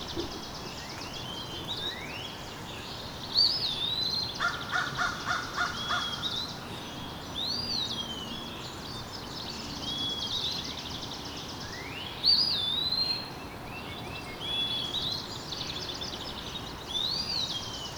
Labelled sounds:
Eastern Wood Pewee (Contopus virens)
- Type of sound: song